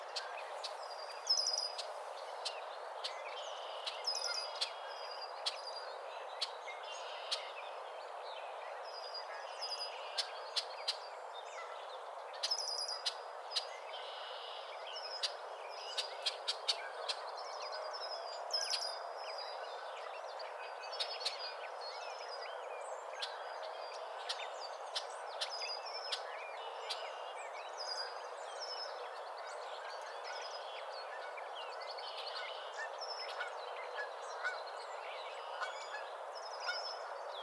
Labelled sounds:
Red-winged Blackbird (Agelaius phoeniceus)
- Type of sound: call
- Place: Ernest Oros Nature Preserve, Avenel, New Jersey, United States
- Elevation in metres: 0
- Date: 2021-05-18 06:30
- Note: Freshwater Marsh